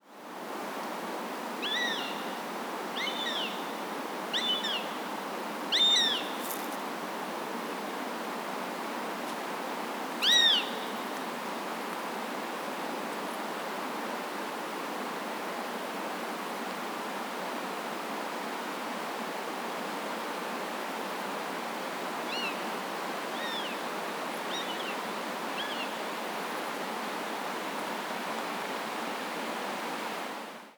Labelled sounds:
Northern Goshawk (Accipiter gentilis)
- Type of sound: begging call, flight call
- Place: Bludesch (near Thüringen), Bludenz, Vorarlberg, Austria
- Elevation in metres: 500
- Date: 2021-07-31 10:00